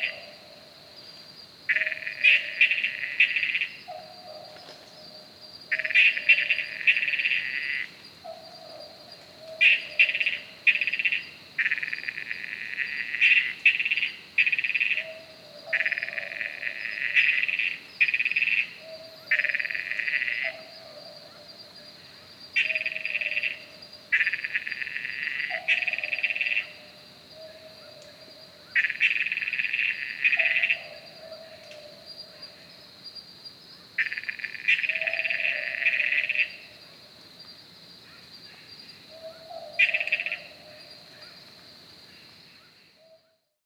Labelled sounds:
Leaf Green Tree Frog (Ranoidea phyllochroa)
- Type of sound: advertisement call